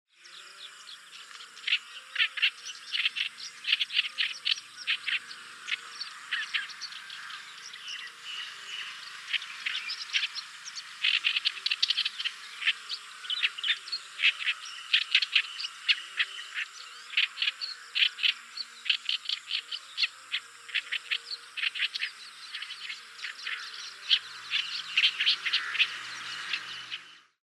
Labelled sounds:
Oriental Reed Warbler (Acrocephalus orientalis)
- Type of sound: song
- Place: Kalatang, South Andaman County, Andaman and Nicobar Islands, India
- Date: 2017-04-22 6:15